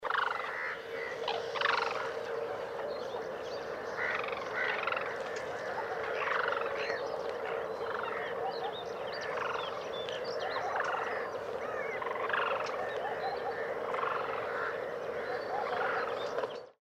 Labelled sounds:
Sarus Crane (Antigone antigone)
- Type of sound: call
- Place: Keoladeo National Park, Bharatpur, Rajasthan, India
- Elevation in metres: 170
- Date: 2019-02-19 09:30
- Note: Call in flight of two distant birds